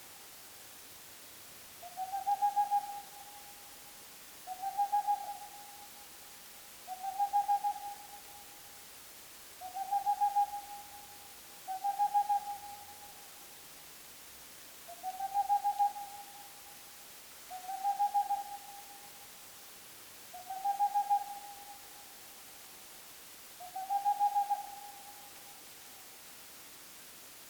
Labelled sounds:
Boreal Owl (Aegolius funereus)